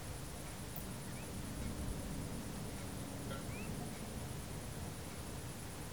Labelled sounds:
Red Knot (Calidris canutus)
- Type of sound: nocturnal flight call
- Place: Lasseubetat, Pyrénées-Atlantiques, Nouvelle-Aquitaine, France
- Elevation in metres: 300
- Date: 2021-08-12 01:44